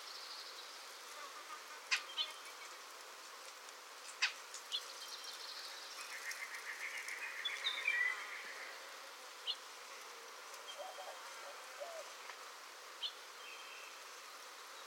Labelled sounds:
Scott's Oriole (Icterus parisorum)
- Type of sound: song